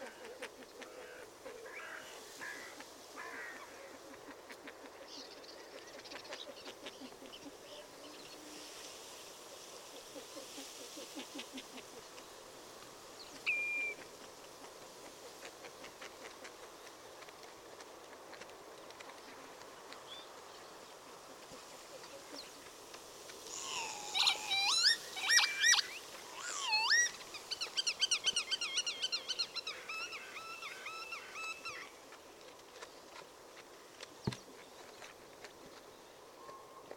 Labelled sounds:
Northern Lapwing (Vanellus vanellus)
- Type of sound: song